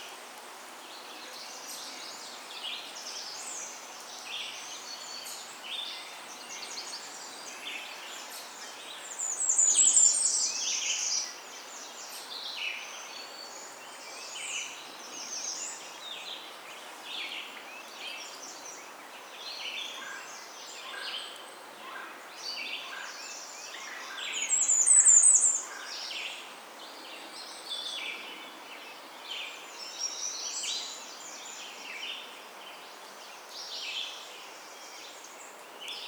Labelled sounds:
Bay-breasted Warbler (Setophaga castanea)
- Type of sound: song